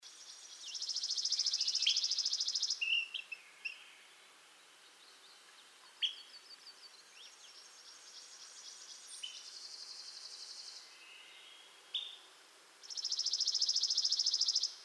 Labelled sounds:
Chipping Sparrow (Spizella passerina)
- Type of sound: song
- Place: Pipeline Mainline Road, Fort Nelson, British Columbia, Canada
- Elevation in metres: 300
- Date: 2014-06-17 08:03